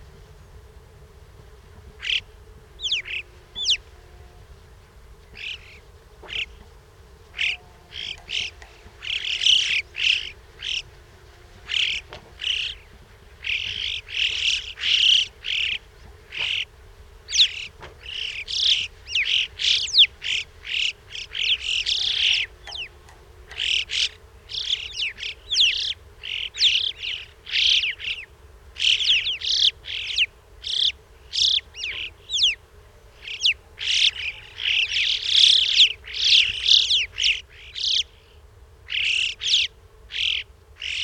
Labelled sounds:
Alpine Chough (Pyrrhocorax graculus)
- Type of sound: flight call